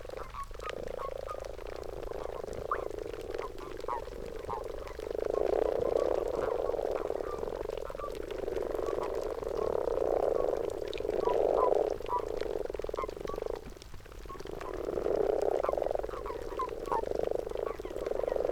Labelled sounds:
Common Frog (Rana temporaria)
- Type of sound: advertisement call